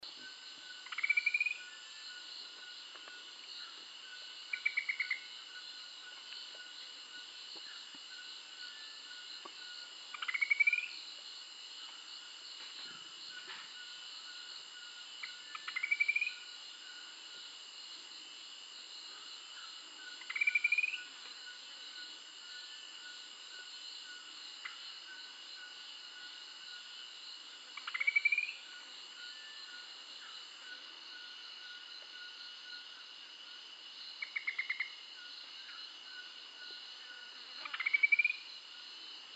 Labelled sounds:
Zimmer's Tody-Tyrant (Hemitriccus minimus)
- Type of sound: call, song
- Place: Parque Nacional da Amazônia, Brazil
- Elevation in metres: 50
- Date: 2000-09-04 17:11
- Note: Inside terra firme forest with very open understory, probably 3-5m above ground